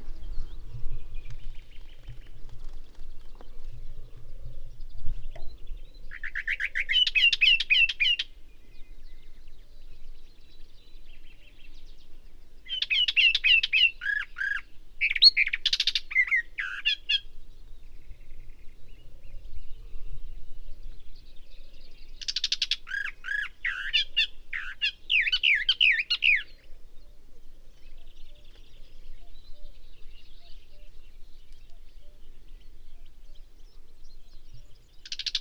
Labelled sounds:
Eastern Orphean Warbler (Curruca crassirostris)
- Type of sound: song